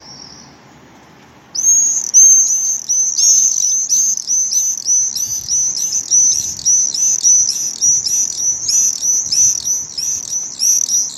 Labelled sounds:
Common Swift (Apus apus)
- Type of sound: duet
- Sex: female, male
- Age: adult
- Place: Observatoriegatan (near Stockholm), Stockholm Municipality, Stockholms län, Sweden
- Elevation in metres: 40
- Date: 2021-07-12 12:00
- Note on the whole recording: I think it is the pair giving calls.The birds are in the nest